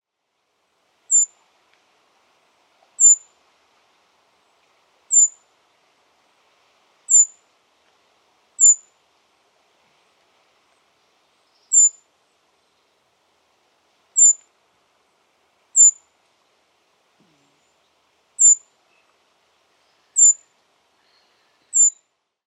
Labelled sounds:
Eurasian Treecreeper (Certhia familiaris)
- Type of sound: call
- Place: Bådahällan, Umeå Municipality, Västerbotten County, Sweden
- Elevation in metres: 0
- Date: 2023-05-01 07:00
- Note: SNR 42dB (ISO/ITU)